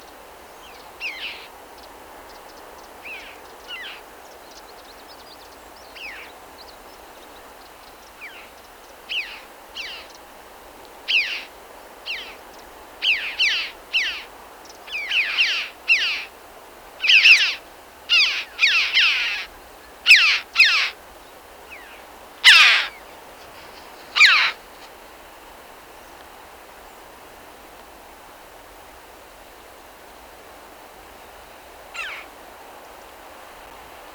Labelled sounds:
Red-billed Chough (Pyrrhocorax pyrrhocorax)
- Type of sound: flight call
- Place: Armorique Natural Regional Park (near Ouessant), Finistère, Bretagne, France
- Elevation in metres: 30
- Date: 2021-11-11 08:00